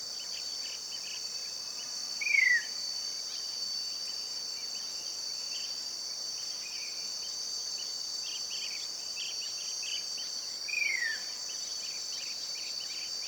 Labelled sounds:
Chestnut-capped Babbler (Timalia pileata)
- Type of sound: song
- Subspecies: smithi
- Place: Huay Tueng Tao, Chiang Mai, Thailand
- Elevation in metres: 360
- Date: 2016-07-15 08:28